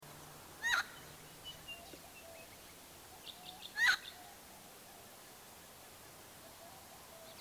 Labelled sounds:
Helmeted Friarbird (Philemon buceroides)
- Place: Tiwi, City of Darwin, Northern Territory, Australia
- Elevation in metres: 10
- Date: 2022-06-11 08:15
- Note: A bird calling from the top of a small bare tree